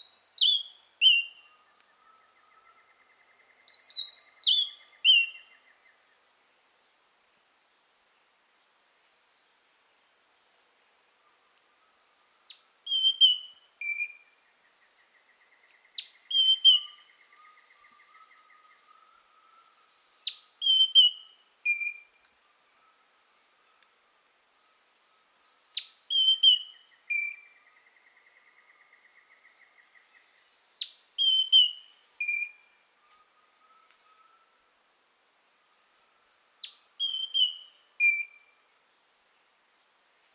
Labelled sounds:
Fawn-breasted Wren (Cantorchilus guarayanus)
- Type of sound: subsong